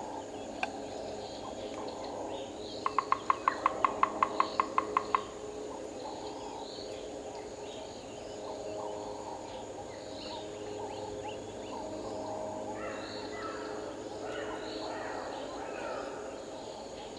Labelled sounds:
Bearded Woodpecker (Chloropicus namaquus)
- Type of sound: drumming